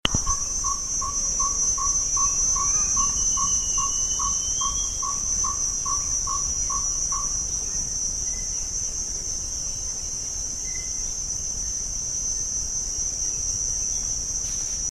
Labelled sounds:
Yellow-rumped Tinkerbird (Pogoniulus bilineatus)
- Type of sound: song
- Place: Kakamega Forest Reserve, Kenya
- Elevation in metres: 1600
- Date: 2012-04-07